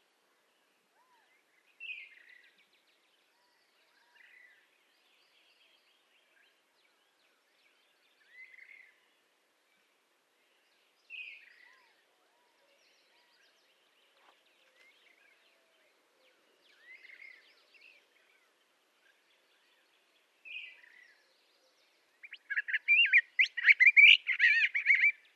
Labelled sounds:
Curve-billed Thrasher (Toxostoma curvirostre)
- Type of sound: song